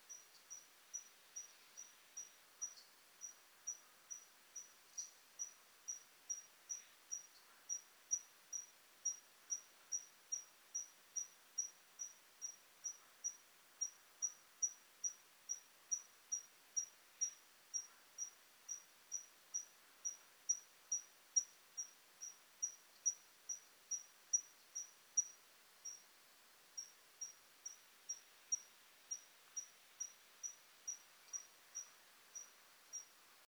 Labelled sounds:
Pale-legged Leaf Warbler (Phylloscopus tenellipes)
- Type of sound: call